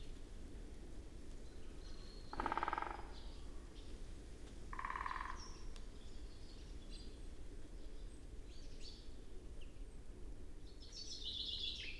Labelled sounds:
Great Spotted Woodpecker (Dendrocopos major)
- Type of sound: drumming
- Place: Ryedale District (near West Lutton), North Yorkshire, England, United Kingdom
- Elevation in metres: 110
- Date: 2016-02-13 07:36
- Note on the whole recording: Great spotted woodpecker drumming ... not filtered ... parabolic